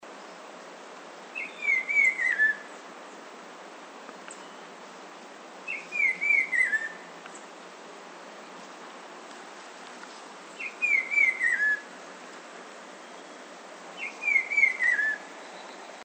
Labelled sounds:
Slate-colored Grosbeak (Saltator grossus)
- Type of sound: song
- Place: Brisas, Colombia
- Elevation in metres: 1400
- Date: 2021-04-09 16:30